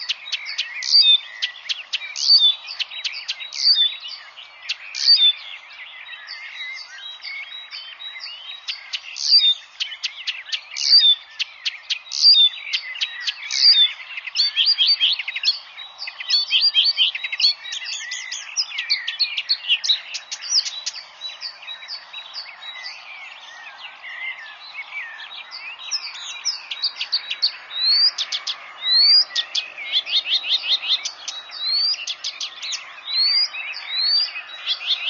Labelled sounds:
Blyth's Reed Warbler (Acrocephalus dumetorum)